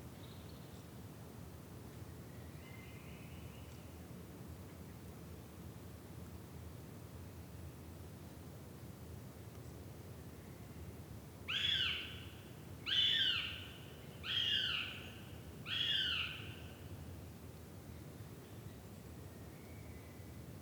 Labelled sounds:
Northern Goshawk (Accipiter gentilis)